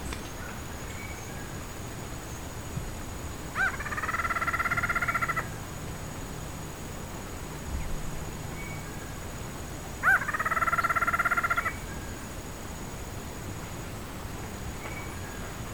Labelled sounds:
Black-crowned Antshrike (Thamnophilus atrinucha)
- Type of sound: alarm call